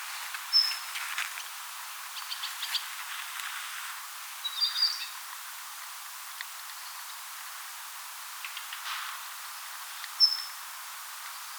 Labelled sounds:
Daurian Redstart (Phoenicurus auroreus)
- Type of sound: call
- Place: Rechka Mishiha village at Baikal Ringing Station, Tankhoy, Irkutsk, Russian Federation
- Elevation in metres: 461
- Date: 2018-05-26 15:03